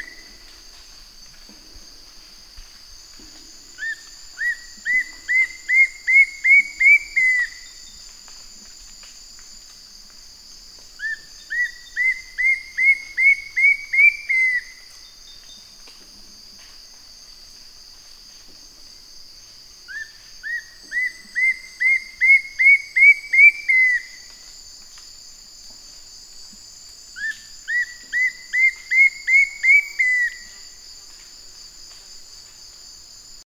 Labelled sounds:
Citron-bellied Attila (Attila citriniventris)
- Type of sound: song